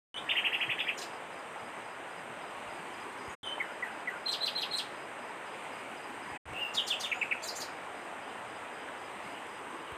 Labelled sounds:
Common Nightingale (Luscinia megarhynchos)
- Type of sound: song
- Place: Osoit, oloitoktok, Kenya
- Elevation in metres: 1400
- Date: 2020-02-03 11:14